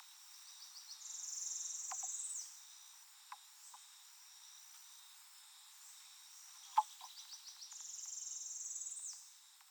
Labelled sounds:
Tropical Parula (Setophaga pitiayumi)
- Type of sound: song
- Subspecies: pitiayumi
- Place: Dagobert, French Guiana
- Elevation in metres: 200
- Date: 2023-06-14 16:30